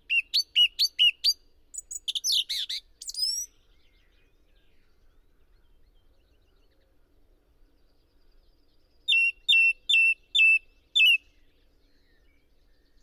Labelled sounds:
Song Thrush (Turdus philomelos)
- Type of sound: song